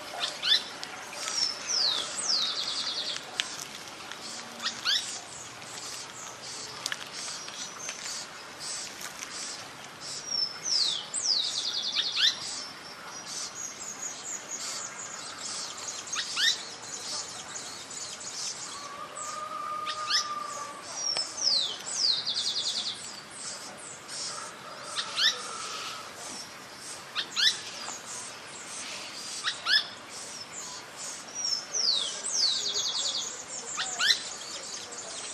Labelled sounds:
Azara's Spinetail (Synallaxis azarae)
- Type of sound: song